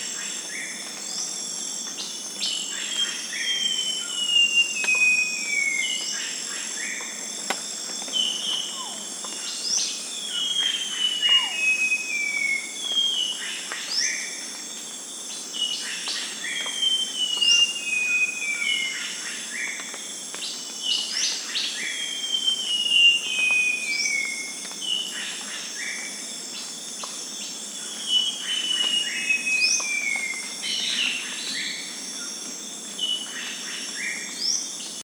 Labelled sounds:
Moustached Babbler (Malacopteron magnirostre)